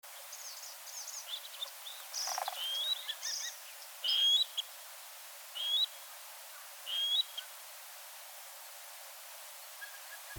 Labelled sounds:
Black-necked Grebe (Podiceps nigricollis)
- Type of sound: call
- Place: Khromtau District, Aktobe, Kazakhstan
- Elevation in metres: 260
- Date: 2014-04-27 20:00